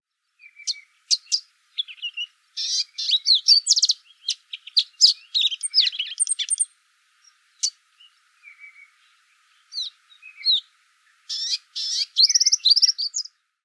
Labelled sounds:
White-bellied Sunbird (Cinnyris talatala)
- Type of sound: song
- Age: adult
- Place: City of Matlosana (near Klerksdorp), Southern DC, North West, South Africa
- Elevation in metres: 1300
- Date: 2022-02-20 14:00
- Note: Calling from single tree in suburbia. Call slightly shorthened where there was no call